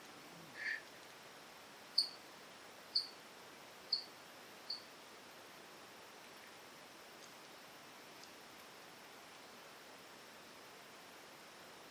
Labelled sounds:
Scissor-tailed Nightjar (Hydropsalis torquata)
- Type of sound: call